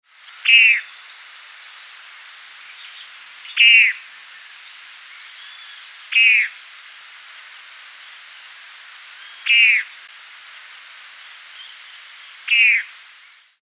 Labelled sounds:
Suiriri Flycatcher (Suiriri suiriri)
- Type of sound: call
- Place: Estancia Cachape, Chaco, Argentina
- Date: 2000-10-15